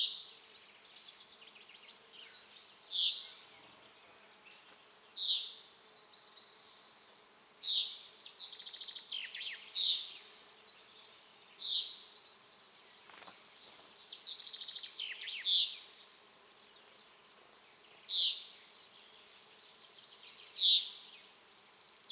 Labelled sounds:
Common Chaffinch (Fringilla coelebs)
- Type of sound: call